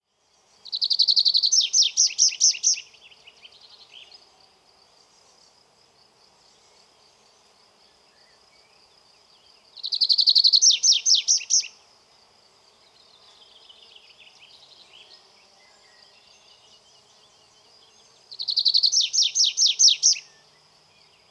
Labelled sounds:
Tree Pipit (Anthus trivialis)
- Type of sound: song
- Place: Payrin-Augmontel, Tarn, Occitanie, France
- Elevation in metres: 320
- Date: 2020-05-21 12:30
- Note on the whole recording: Same bird as XC563649 and XC563650. High-pass filtered (1500Hz, 6dB)